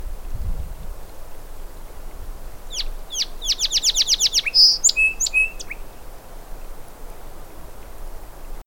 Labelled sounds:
Song Sparrow (Melospiza melodia)
- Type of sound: song
- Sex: male
- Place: Hwy 774 near the Beaver Mines Lake turnoff, Alberta, Canada
- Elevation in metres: 1400
- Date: 2017-04-13 14:13
- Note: This was another song variation, repeated numerous times. Flowing water in background